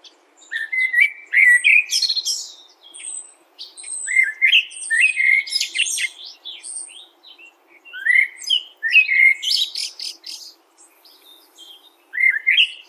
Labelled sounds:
Common Blackbird (Turdus merula)
- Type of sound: song